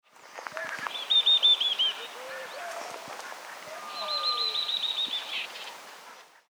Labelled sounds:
Spectacled Weaver (Ploceus ocularis)
- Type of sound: call
- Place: Mjejane Private Game Reserve, Hectorspruit, Mpumalanga, South Africa
- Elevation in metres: 220
- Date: 2017-07-09 09:00
- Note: A short clip featuring the characteristic descending call of this species. From dense riverine thicket